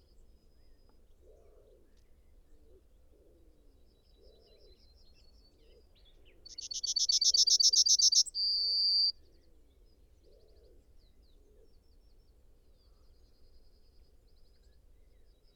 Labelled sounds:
Yellowhammer (Emberiza citrinella)
- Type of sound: song